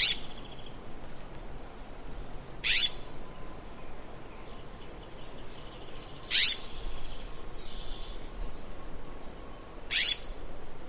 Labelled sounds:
California Scrub Jay (Aphelocoma californica)
- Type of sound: call